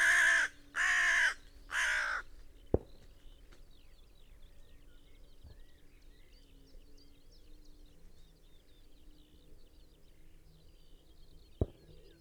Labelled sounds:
Carrion Crow (Corvus corone)